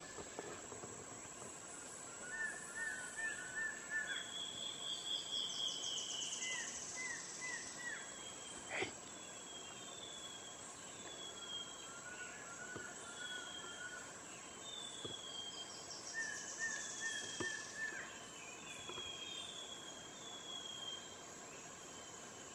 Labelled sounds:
Ash-winged Antwren (Euchrepomis spodioptila)
- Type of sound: song
- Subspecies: signata
- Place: Finca San Carlos, Vereda Peneya, Puerto Asís, Putumayo, Colombia
- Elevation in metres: 280
- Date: 2018-06-12 09:00